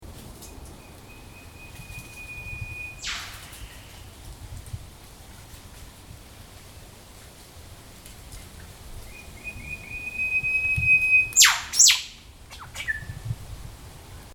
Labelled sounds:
Eastern Whipbird (Psophodes olivaceus)
- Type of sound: call, duet, song
- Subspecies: lateralis
- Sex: female, male
- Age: adult
- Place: Lake Barrine, Tablelands Regional, Queensland, Australia
- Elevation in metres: 750
- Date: 2018-08-24 15:30
- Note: Lakeside walking trail; south side. Female response heard on second male 'whipcrack'. Recorded with Zoom H2N in .wav format; normalized, converted to mp3